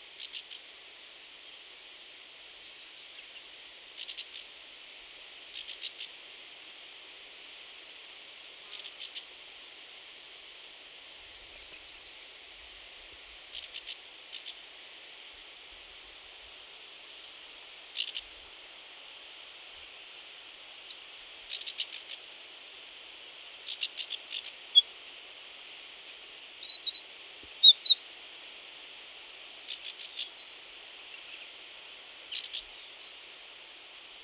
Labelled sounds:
Speckled Warbler (Pyrrholaemus sagittatus)